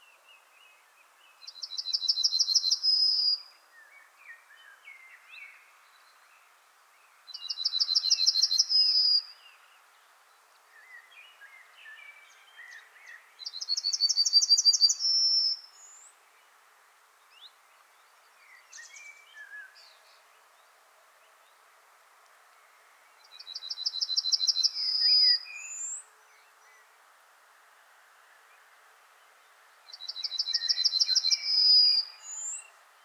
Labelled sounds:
Yellowhammer (Emberiza citrinella)
- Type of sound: song